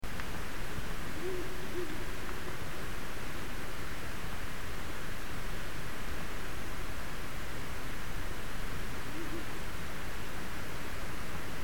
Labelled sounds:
Ural Owl (Strix uralensis)
- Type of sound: song
- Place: Gisslaren, Uppland, Sweden
- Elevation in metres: 0
- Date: 2000-04-08 22:10